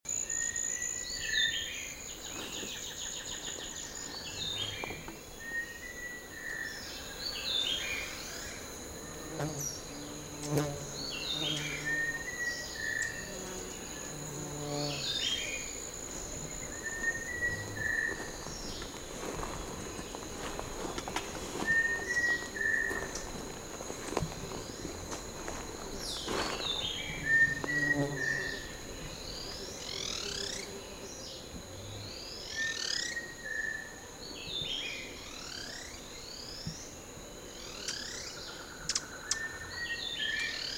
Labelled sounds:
Pheasant Cuckoo (Dromococcyx phasianellus)
- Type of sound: alarm call, song
- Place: Orange Walk District, Belize
- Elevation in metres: 20
- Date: 2015-04-11 07:30
- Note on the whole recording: I was at Hillbank Field Station in the Rio Bravo Conservation and Management Area and had heard Pheasant Cuckoo calls in the direction of what they use as a nursery for small plants. Arriving that area I heard one individual calling from the periphery of the small cleared area and I started recording (Telinga parabolic collector, Sennheiser ME62 mic and Zoom H6 recorder). After a few minutes of recording, a second individual started to alarm call from a few feet in the branches above me. I have shortened the total recording here and the alarm calls start at about 1:02 in this version. I switched over to my video camera to try filming but the close individual ultimately flew over to the area of the other one and they both flew off into the forest. I did not managed to catch more than a few frames of that flight